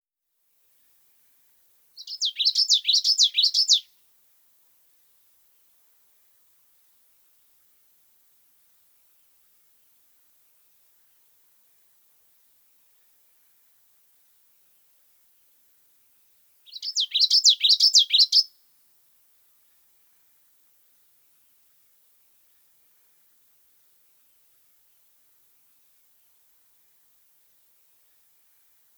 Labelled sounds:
Common Yellowthroat (Geothlypis trichas)
- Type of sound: song
- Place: Proctor Valley Rd, San Diego County, California, United States
- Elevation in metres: 170
- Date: 2023-05-15 07:12